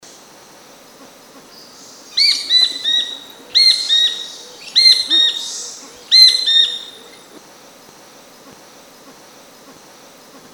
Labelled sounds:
Melanesian Kingfisher (Todiramphus tristrami)
- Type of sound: song
- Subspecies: alberti
- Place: near Hambere, Kolombangara, New Georgia Group, Western Province, Solomon Islands
- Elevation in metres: 5
- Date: 2015-09-04 18:14